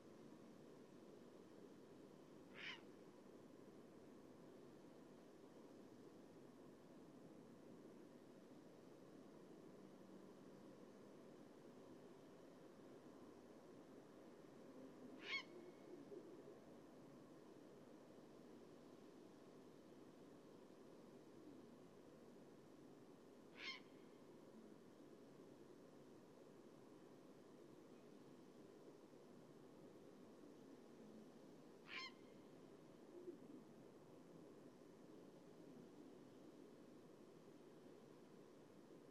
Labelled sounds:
Grey Heron (Ardea cinerea)
- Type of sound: nocturnal flight call